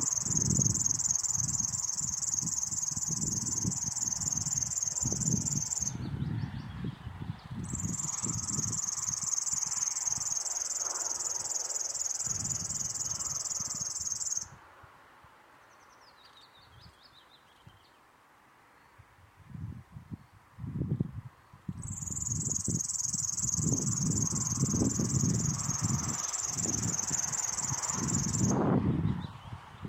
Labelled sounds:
River Warbler (Locustella fluviatilis)
- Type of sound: song